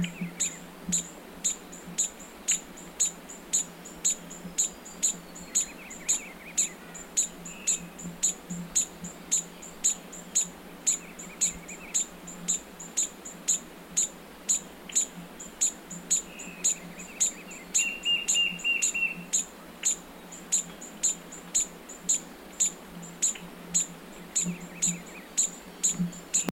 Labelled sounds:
Green-crowned Plovercrest (Stephanoxis lalandi)
- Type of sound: song